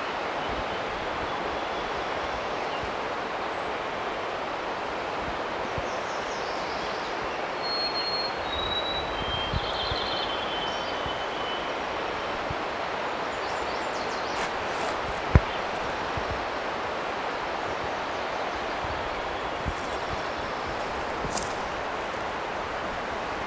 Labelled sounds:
White-throated Sparrow (Zonotrichia albicollis)